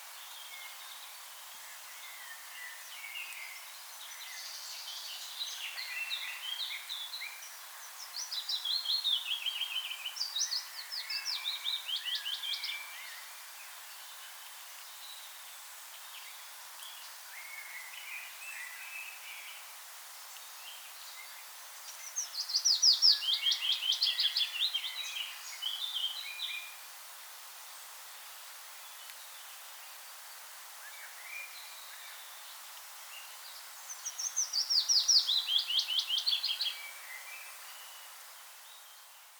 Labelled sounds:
Willow Warbler (Phylloscopus trochilus)
- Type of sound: song